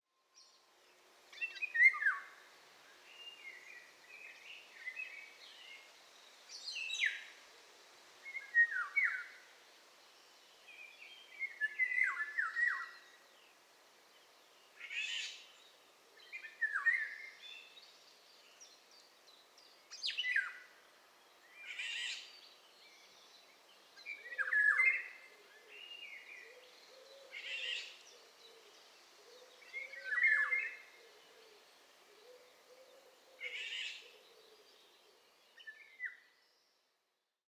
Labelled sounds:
Eurasian Golden Oriole (Oriolus oriolus)
- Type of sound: call, song
- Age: adult
- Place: Arrondissement de Toulouse (near Cornebarrieu), Haute-Garonne, Occitanie, France
- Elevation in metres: 170
- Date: 2023-05-01 11:24